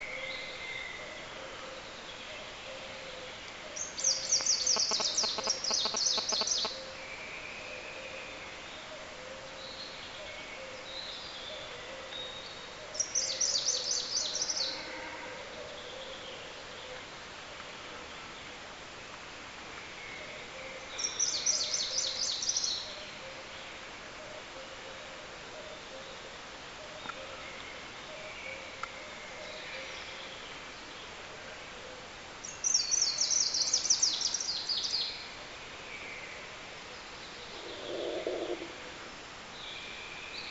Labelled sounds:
Greenish Warbler (Phylloscopus trochiloides)
- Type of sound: song
- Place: Zavolzhe, Russian Federation
- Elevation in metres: 120
- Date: 2011-05-09